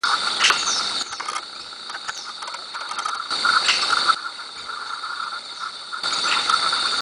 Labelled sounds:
Ringed Kingfisher (Megaceryle torquata)
- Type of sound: flight call
- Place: Viçosa, Minas Gerais, Brazil
- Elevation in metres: 800
- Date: 2011-07-19 07:00